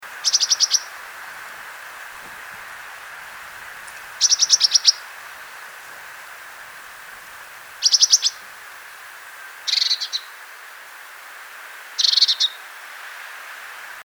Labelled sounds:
African Blue Tit (Cyanistes teneriffae)
- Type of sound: call
- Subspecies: hedwigae
- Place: El Juncal, Gran Canaria, Spain
- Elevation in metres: 1200
- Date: 2016-08-09